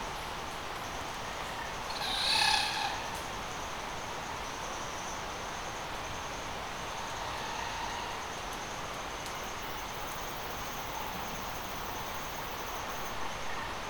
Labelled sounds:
African Broadbill (Smithornis capensis)